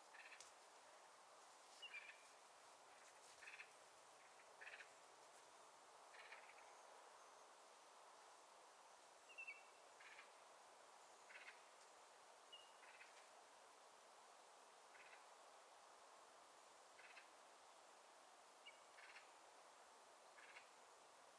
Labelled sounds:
Little Grebe (Tachybaptus ruficollis)
- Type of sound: call